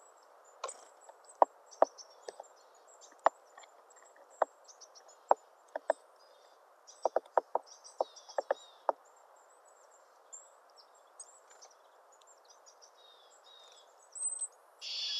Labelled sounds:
Willow Tit (Poecile montanus)
- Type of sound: call